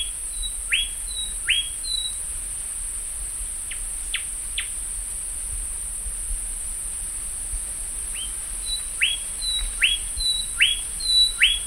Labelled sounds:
Rusty-breasted Whistler (Pachycephala fulvotincta)
- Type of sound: song